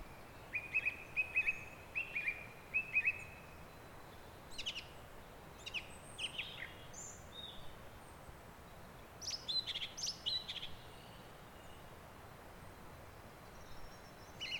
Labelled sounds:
Song Thrush (Turdus philomelos)
- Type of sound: song